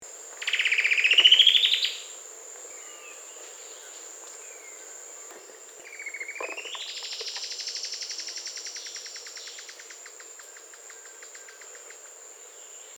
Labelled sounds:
Striped Woodcreeper (Xiphorhynchus obsoletus)
- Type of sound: song
- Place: Cristalino Jungle Lodge, MT, Brazil
- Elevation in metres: 250
- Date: 2009-09-09 14:20